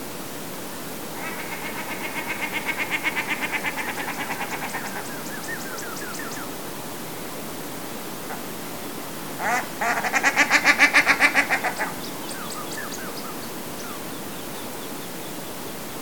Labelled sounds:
Common Shelduck (Tadorna tadorna)
- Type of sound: call, flight call, nocturnal flight call
- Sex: female, male
- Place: Amersfoort, Amersfoort, Utrecht, Netherlands
- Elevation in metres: 10
- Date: 2021-03-22 23:20